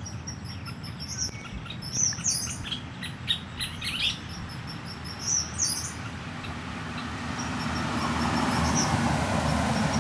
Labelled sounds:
Scissor-tailed Flycatcher (Tyrannus forficatus)